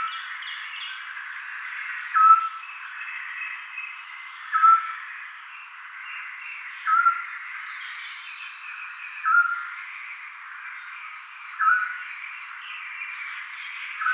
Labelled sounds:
Eurasian Scops Owl (Otus scops)
- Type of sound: song